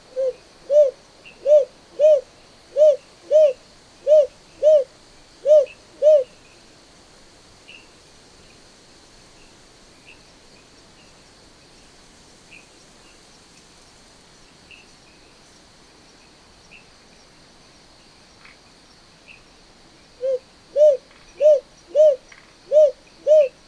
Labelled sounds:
Northern Boobook (Ninox japonica)
- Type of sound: song